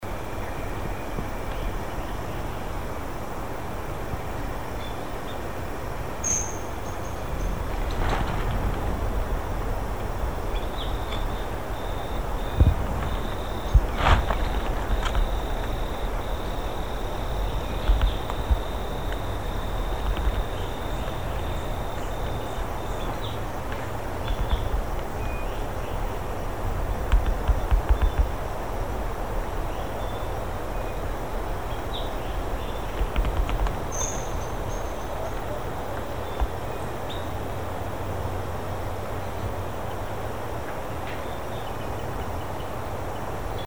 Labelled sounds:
Buff-throated Saltator (Saltator maximus)
- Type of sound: call
- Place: Estacion La Pradera (parte alta), Municipio Don Matias, Antioquia, Colombia
- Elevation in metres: 1550
- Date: 2000-06-19 10:00